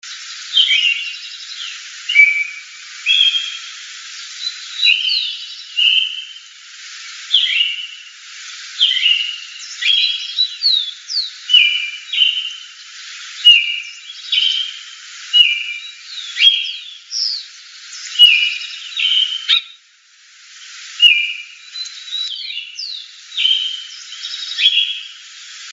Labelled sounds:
Austral Thrush (Turdus falcklandii)
- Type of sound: song
- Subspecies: magellanicus
- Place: Santiago, Ñuñoa, Chile
- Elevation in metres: 600
- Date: 2007-09-15 06:00
- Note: Chilean name: Zorzal